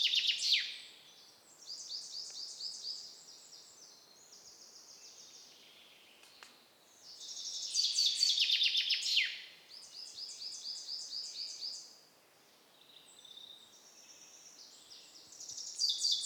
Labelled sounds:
Common Chaffinch (Fringilla coelebs)
- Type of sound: song